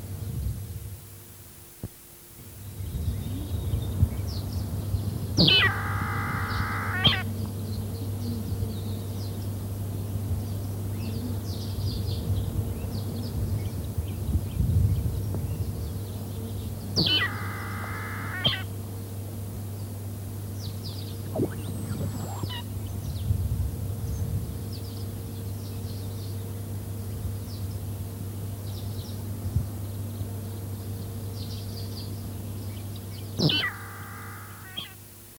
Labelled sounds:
Vegetarian Finch (Platyspiza crassirostris)
- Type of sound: song